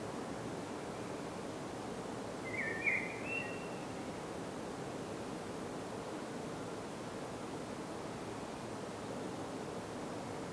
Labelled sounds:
Common Blackbird (Turdus merula)
- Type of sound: song